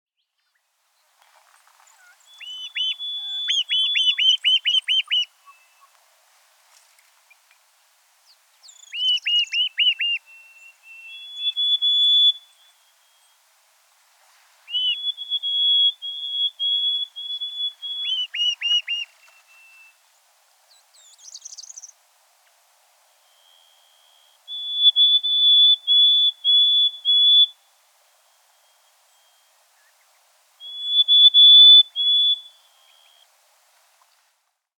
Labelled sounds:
Pied Honeyeater (Certhionyx variegatus)
- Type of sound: call, song
- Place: Stud Creek, Sturt National Park, New South Wales, Australia
- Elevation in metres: 120
- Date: 2020-08-26 07:30